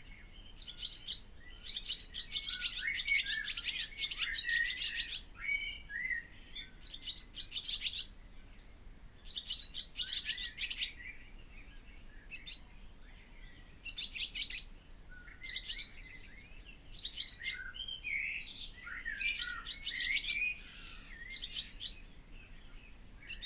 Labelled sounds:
Barn Swallow (Hirundo rustica)
- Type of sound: song